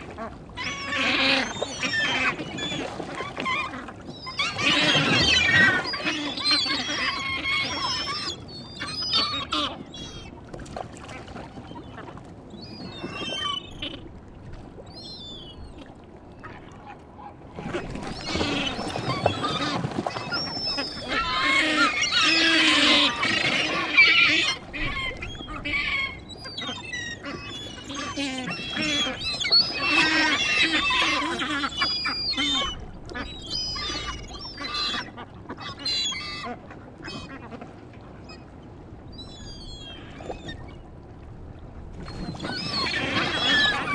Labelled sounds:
Caspian Gull (Larus cachinnans)
- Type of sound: Call